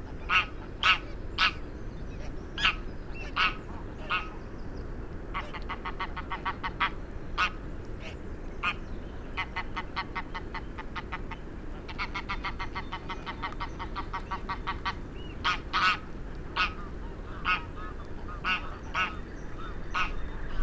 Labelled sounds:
Greylag Goose (Anser anser)
- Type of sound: call